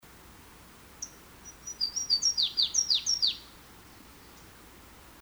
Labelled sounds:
Flavescent Warbler (Myiothlypis flaveola)
- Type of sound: song
- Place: Pirenópolis. Fazenda Vagafogo, Brazil
- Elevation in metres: 770
- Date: 1999-07-13 07:24
- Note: Semi-deciduous forest